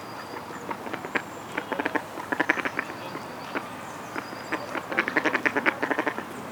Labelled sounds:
Mallard (Anas platyrhynchos)
- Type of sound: call
- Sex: female
- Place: Jardin des Plantes (near Paris), Arrondissement de Paris, Île-de-France, France
- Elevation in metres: 30
- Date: 2020-01-08 12:00
- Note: Female mallard muttering while foraging in the pond of a public park. Distance: ~2m Equipment: Tascam DR-100MkIII + Sennheiser K6/ME66 Edits: none